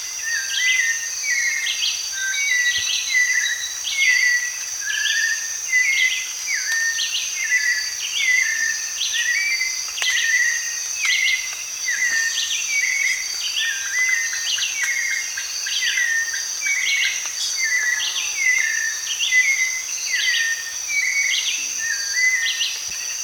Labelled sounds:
White-necked Thrush (Turdus albicollis)
- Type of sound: song